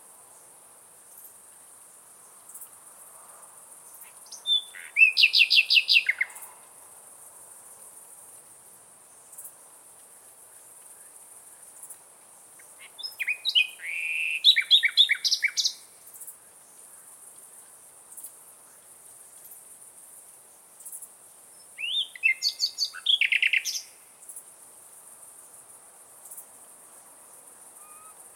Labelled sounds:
Common Nightingale (Luscinia megarhynchos)
- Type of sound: song